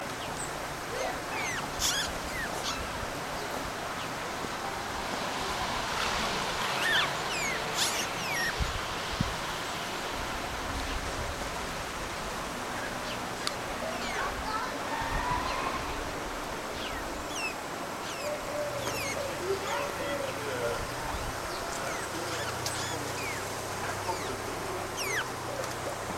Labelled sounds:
Spotted Nutcracker (Nucifraga caryocatactes)
- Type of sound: song, subsong
- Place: Wageningen, Wageningen, Gelderland, Netherlands
- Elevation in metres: 10
- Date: 2019-01-12 11:16